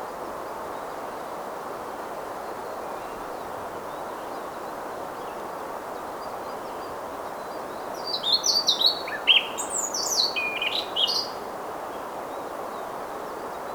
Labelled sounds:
Siberian Rubythroat (Calliope calliope)
- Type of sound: song